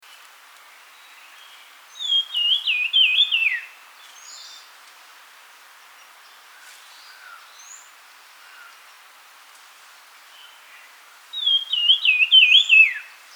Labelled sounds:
Brown-cheeked Fulvetta (Alcippe poioicephala)
- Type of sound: song
- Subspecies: brucei
- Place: Melghat Tiger Reserve, Maharashtra, India
- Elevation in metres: 650
- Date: 2016-01-30 08:25